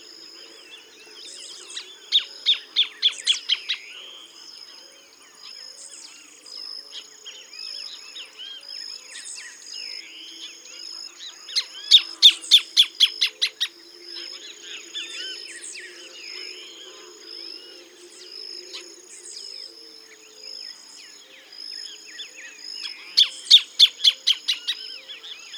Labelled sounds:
Greater Thornbird (Phacellodomus ruber)
- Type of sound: song